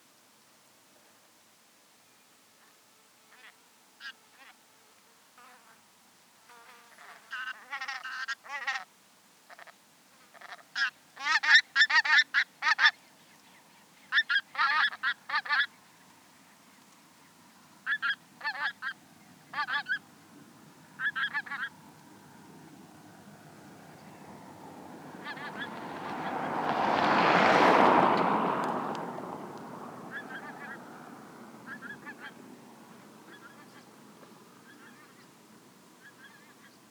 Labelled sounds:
Pink-footed Goose (Anser brachyrhynchus)
- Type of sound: alarm call, call, flight call
- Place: Eastern Region, Iceland
- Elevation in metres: 440
- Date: 2018-08-02 07:00